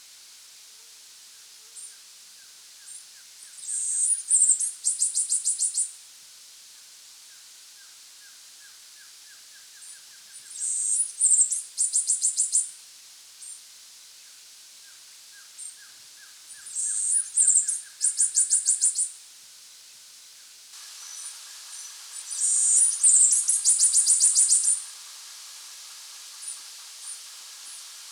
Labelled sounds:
Slate-colored Seedeater (Sporophila schistacea)